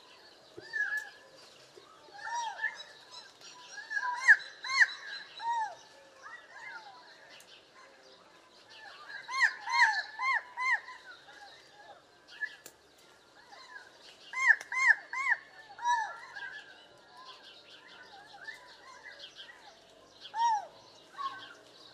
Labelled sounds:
Sinaloa Crow (Corvus sinaloae)
- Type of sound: call